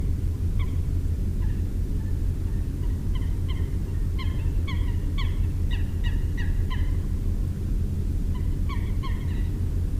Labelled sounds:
Eurasian Coot (Fulica atra)
- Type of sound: call
- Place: 's-Gravenzande, Westland, Zuid-Holland, Netherlands
- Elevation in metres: 0
- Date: 2021-06-14 01:32